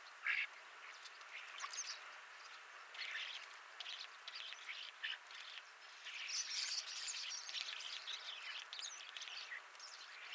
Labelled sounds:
Common Starling (Sturnus vulgaris)